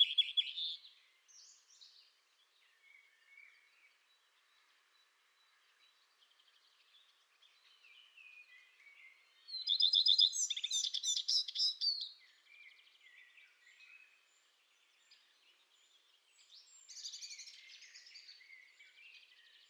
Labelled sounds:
Common Redstart (Phoenicurus phoenicurus)
- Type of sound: song